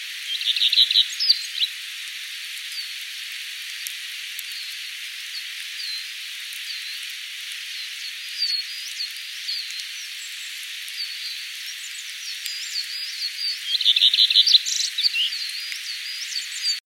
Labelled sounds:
Common Redstart (Phoenicurus phoenicurus)
- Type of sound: song
- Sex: male
- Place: Ballochbuie, Aberdeenshire, Scotland, United Kingdom
- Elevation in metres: 340
- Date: 2019-04-27 12:00